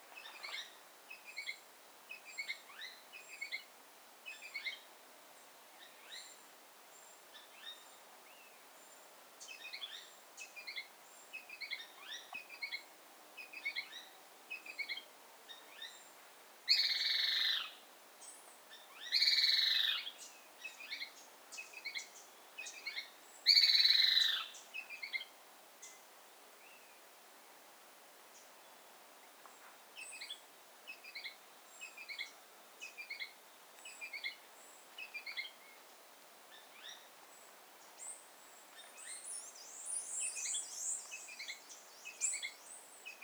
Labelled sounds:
Perija Tapaculo (Scytalopus perijanus)
- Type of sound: song
- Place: Vereda San Antonio, Cesar, Colombia
- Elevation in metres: 2200
- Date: 2022-11-12 06:36